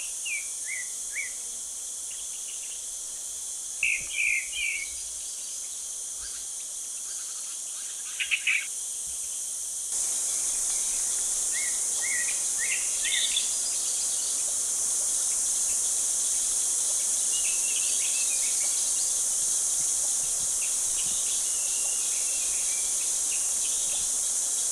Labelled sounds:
Long-billed Bernieria (Bernieria madagascariensis)
- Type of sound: song